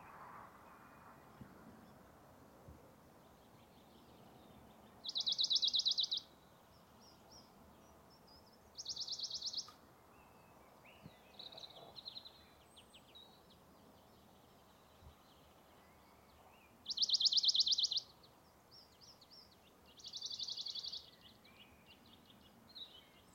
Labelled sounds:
Western Bonelli's Warbler (Phylloscopus bonelli)
- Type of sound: song